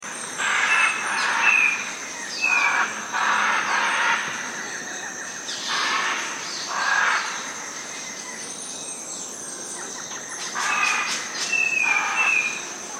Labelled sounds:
Scarlet Macaw (Ara macao)
- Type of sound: call
- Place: Puntarenas, Costa Rica
- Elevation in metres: 260
- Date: 2012-08-18 11:30